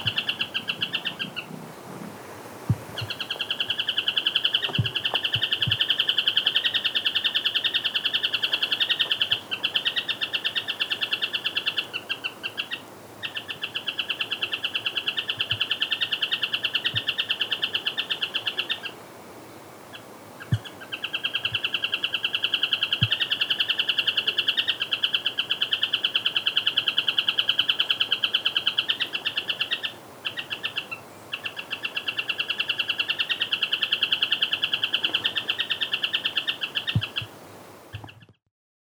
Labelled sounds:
Diademed Tapaculo (Scytalopus schulenbergi)
- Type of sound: song